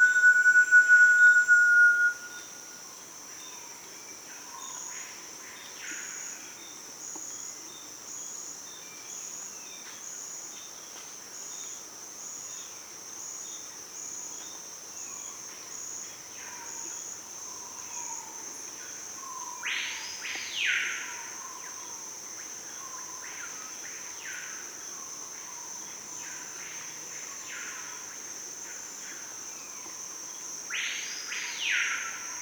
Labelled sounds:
Brazilian Tinamou (Crypturellus strigulosus)
- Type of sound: song